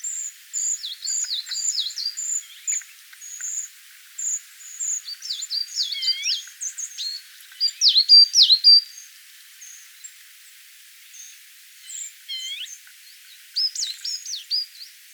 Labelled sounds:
Coal Tit (Periparus ater)
- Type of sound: call, song
- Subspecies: ater
- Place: Ovacık, Kemer, Antalya Province, Turkey
- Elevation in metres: 650
- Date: 2014-06-23 07:30
- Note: song and various calls of several individuals, peculiar "oing"-call, regularly given by these birds